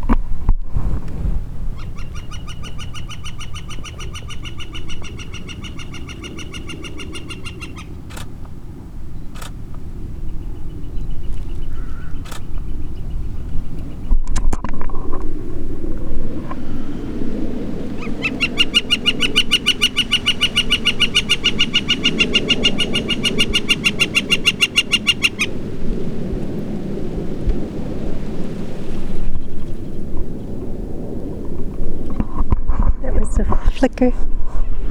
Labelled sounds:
Northern Flicker (Colaptes auratus)